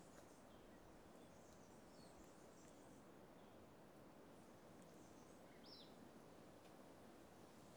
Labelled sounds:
Caribbean Elaenia (Elaenia martinica)
- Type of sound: call
- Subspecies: martinica
- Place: Windwardside, Saba, Netherlands
- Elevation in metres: 380
- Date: 2013-02-25 07:10
- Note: Spring Bay trail head. Distant and closer individual calling